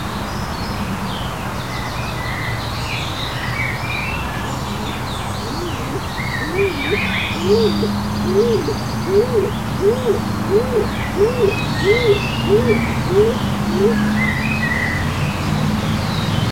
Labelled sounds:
Stock Dove (Columba oenas)
- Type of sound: song